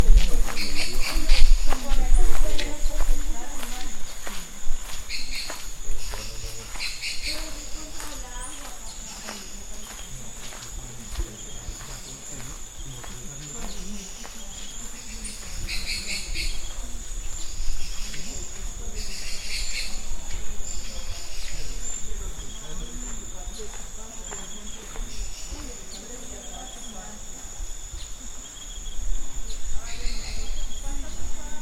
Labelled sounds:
Pale-breasted Thrush (Turdus leucomelas)
- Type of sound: call
- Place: Quebrada Valencia, Guachaca river, Santa Marta, Magdalena, Colombia
- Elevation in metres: 120
- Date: 2017-01-04 08:00